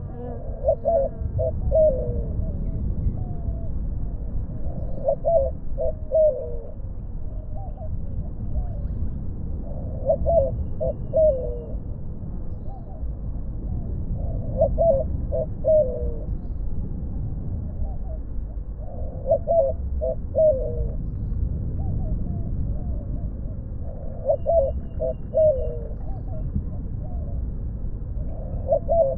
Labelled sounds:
White-winged Dove (Zenaida asiatica)
- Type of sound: song
- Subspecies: mearnsi
- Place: Cerca de Maviri, Ahome, Sinaloa, Mexico
- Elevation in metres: 0
- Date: 2020-07-04 09:30